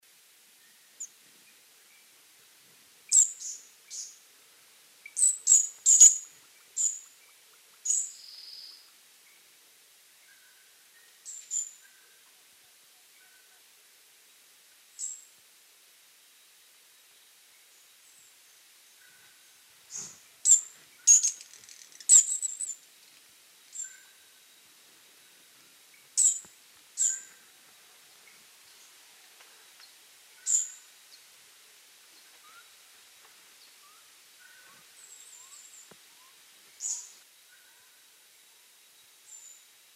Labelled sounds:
Green-backed Firecrown (Sephanoides sephaniodes)
- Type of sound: call, song
- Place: Parque Nacional La Campana, sector Granizo, Olmué, Quillota, Valparaíso, Chile
- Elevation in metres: 520
- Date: 2022-07-09 11:00